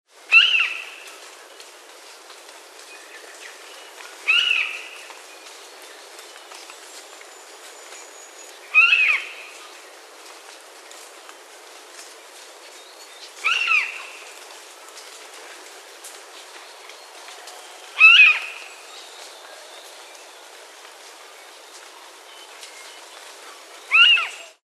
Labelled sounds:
Swamp Harrier (Circus approximans)
- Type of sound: call
- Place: Mapara Forest Reserve, New Zealand
- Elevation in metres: 450
- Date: 2010-08-29 08:00
- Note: Made by several birds flying high above forest